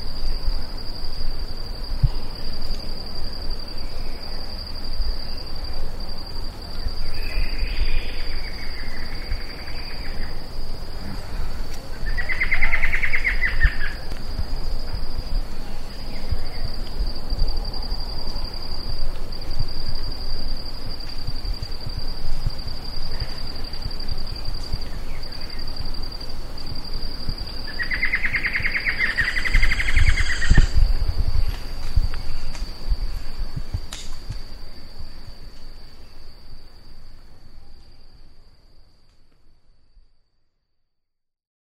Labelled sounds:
Large-billed Antwren (Herpsilochmus longirostris)
- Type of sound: song